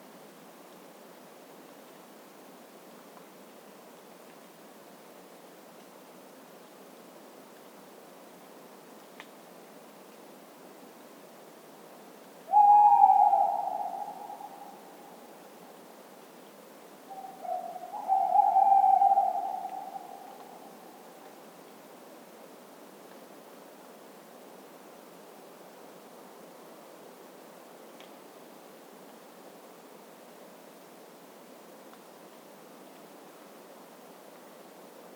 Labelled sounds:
Tawny Owl (Strix aluco)
- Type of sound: song